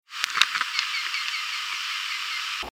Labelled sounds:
Rufous-thighed Hawk (Accipiter erythronemius)
- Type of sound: call, male chattering call
- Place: State of Sao Paulo, Brazil
- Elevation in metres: 900
- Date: 2003-10-26 8:00